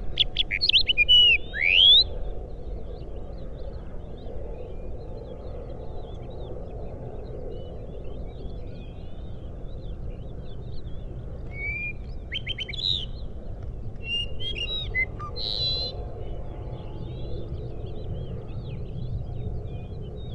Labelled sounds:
Dupont's Lark (Chersophilus duponti)
- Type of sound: song